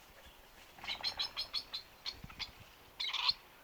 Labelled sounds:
Grey Partridge (Perdix perdix)
- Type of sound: alarm call, flight call
- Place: Water Eaton, Oxfordshire, England, United Kingdom
- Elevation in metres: 60
- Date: 2021-02-27 10:58
- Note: Comments: ID based on XC555937 and XC547120. Recording modifications: No edits. Recorded using Olympus LS-P1. Habitat (inc. vegetation and level): Fields with hedgerows. Behaviour: Bird taking flight from the hedgerow, not seen. Sex (with ID cues): None. Weather and other conditions: Sunny and nearly wind-less morning. Comments on other birds: None